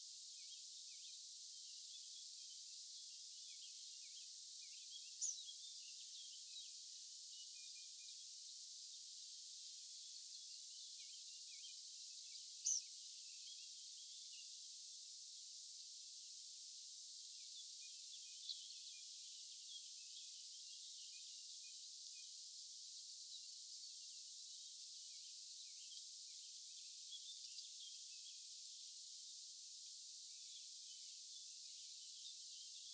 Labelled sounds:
Tree Pipit (Anthus trivialis)
- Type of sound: flight call